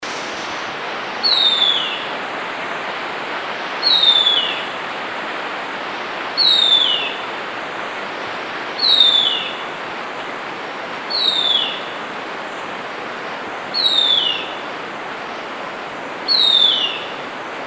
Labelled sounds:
Black-faced Hawk (Leucopternis melanops)
- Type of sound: song
- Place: Sucumbíos: Chandiquia, Sinangué, Lumbaqui, Gonzalo Pizarro, Ecuador
- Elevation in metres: 925
- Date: 1993-09-17